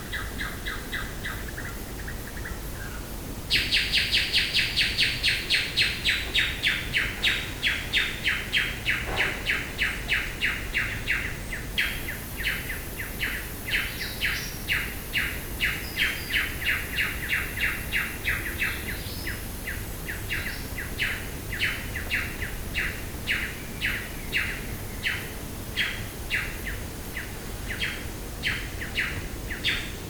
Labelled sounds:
Yellow-lored Bristlebill (Bleda notatus)